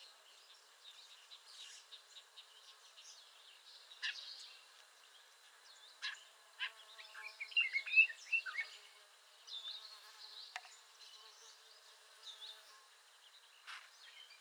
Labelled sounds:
Scott's Oriole (Icterus parisorum)